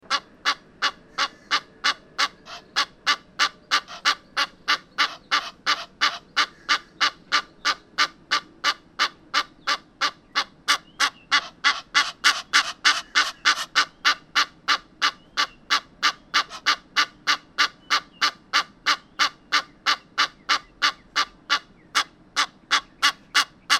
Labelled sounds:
Egyptian Goose (Alopochen aegyptiaca)
- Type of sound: call
- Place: Crandon Park, Key Biscayne, Miami-Dade Co., Florida, United States
- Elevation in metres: 0
- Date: 2012-05-25 08:00
- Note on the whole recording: calls from a pair of birds perched on top of a small building, seemingly alarmed by my presence. Part of a well established population in the Miami area